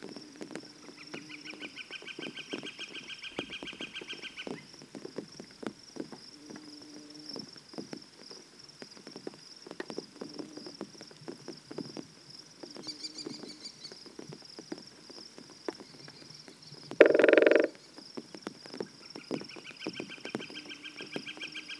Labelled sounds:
Northern Flicker (Colaptes auratus)